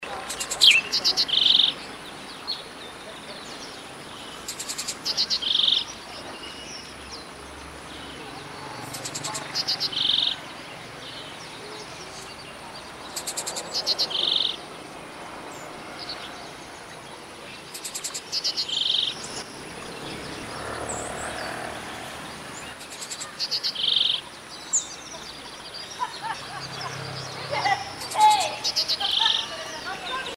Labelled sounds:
Chattering Cisticola (Cisticola anonymus)
- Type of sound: song
- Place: Limbe Botanical Garden, Limbe, Cameroon
- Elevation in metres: 10
- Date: 2012-04-07
- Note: lone bird singing from a lone tree in the grounds of the small zoo next to the gardens